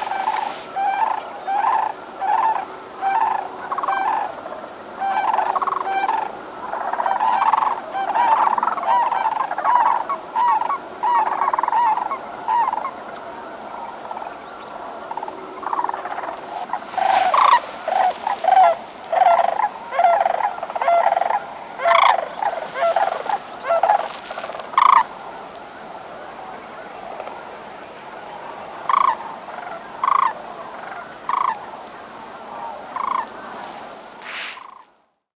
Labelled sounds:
Sandhill Crane (Antigone canadensis)
- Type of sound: call